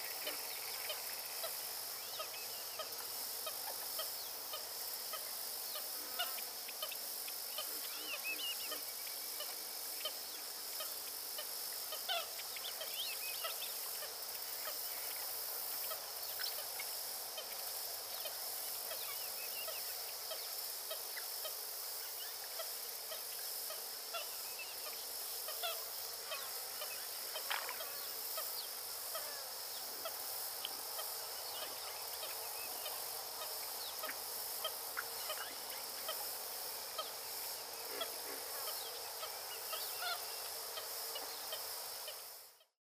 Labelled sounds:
Purple Gallinule (Porphyrio martinica)
- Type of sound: call